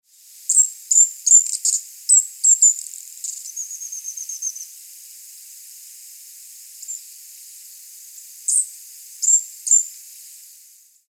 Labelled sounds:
Green-backed Firecrown (Sephanoides sephaniodes)
- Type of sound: song
- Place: PN Lago Puelo, Chubut, Argentina